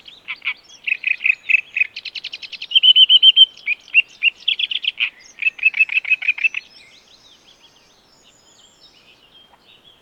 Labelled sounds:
Great Reed Warbler (Acrocephalus arundinaceus)
- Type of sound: song